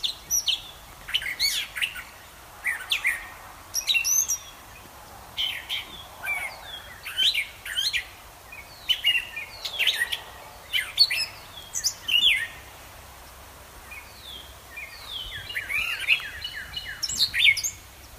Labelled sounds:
Brown Thrasher (Toxostoma rufum)
- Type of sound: song